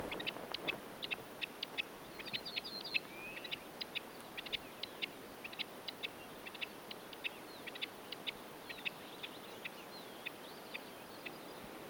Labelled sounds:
Rock Partridge (Alectoris graeca)
- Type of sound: song
- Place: La Salle-les-Alpes, Hautes-Alpes, Provence-Alpes-Côte d'Azur, France
- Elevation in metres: 2300
- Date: 2019-06-26 07:30